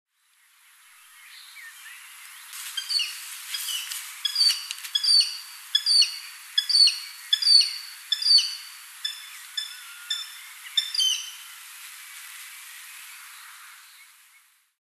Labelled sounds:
Eurasian Hobby (Falco subbuteo)
- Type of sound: alarm call
- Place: Laarne, East Flanders, Flemish Region, Belgium
- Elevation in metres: 4
- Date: 2013-05-03 17:30
- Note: Locatie: Kalkense Meersen, Molenmeers, grasland en hooiland en populierenbosjes